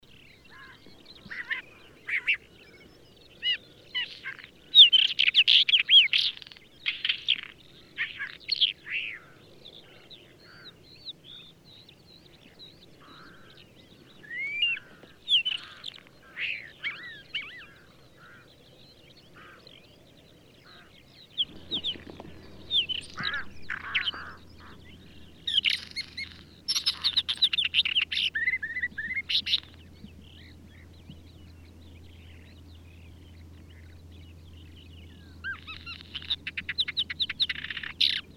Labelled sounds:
Isabelline Wheatear (Oenanthe isabellina)
- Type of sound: song
- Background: Rook (Corvus frugilegus)
- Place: Zharsuat, Kazakhstan
- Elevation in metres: 381
- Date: 2011-05-25 06:40